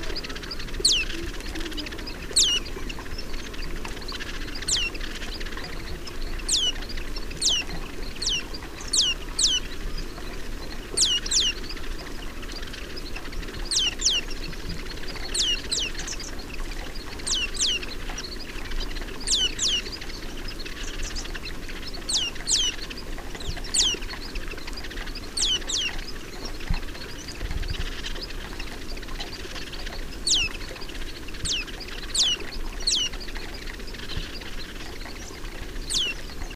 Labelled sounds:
Manipur Fulvetta (Fulvetta manipurensis)
- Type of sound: call